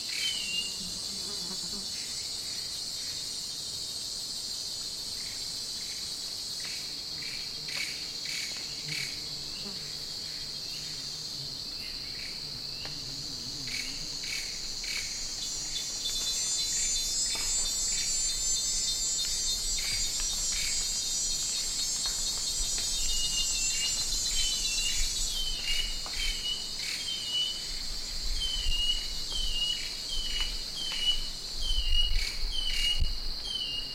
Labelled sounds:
Cinereous Mourner (Laniocera hypopyrra)